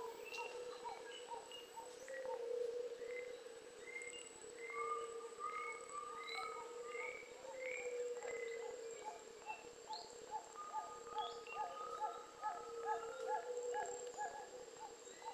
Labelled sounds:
Black-tailed Trogon (Trogon melanurus)
- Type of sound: song